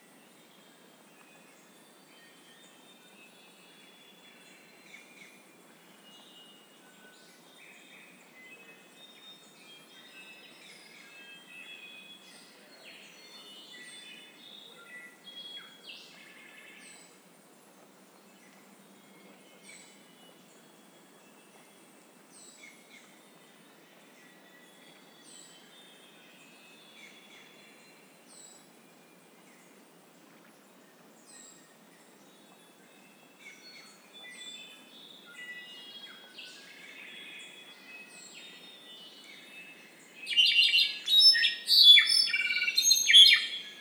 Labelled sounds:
Slate-colored Solitaire (Myadestes unicolor)
- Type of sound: song